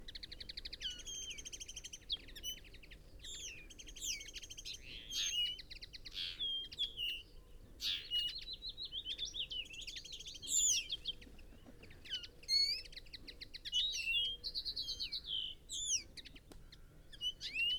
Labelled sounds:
Common Linnet (Linaria cannabina)
- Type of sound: song
- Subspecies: cannabina
- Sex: male
- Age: adult
- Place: Ryedale District (near Weaverthorpe), North Yorkshire, England, United Kingdom
- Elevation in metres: 110
- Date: 2020-05-28 07:25